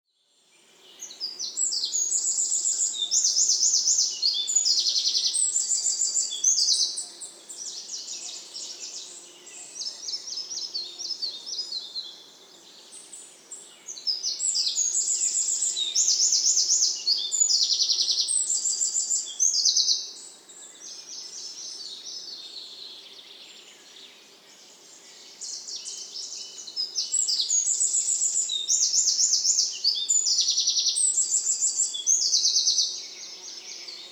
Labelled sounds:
Eurasian Wren (Troglodytes troglodytes)
- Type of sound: song
- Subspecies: hyrcanus
- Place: Naharkhoran, Gorgan, Golestan Province, Iran
- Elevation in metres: 750
- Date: 2022-04-27 07:30